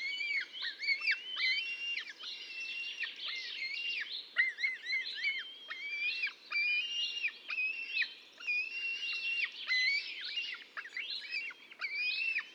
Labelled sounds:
White-tailed Eagle (Haliaeetus albicilla)
- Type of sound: begging call